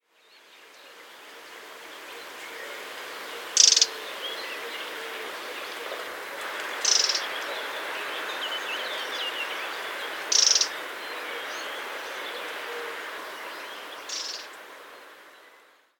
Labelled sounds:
Moltoni's Warbler (Curruca subalpina)
- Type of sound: call
- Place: Valsamoggia (near Monteveglio Alto), Bologna, Emilia-Romagna, Italy
- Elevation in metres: 180
- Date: 2019-05-12 07:00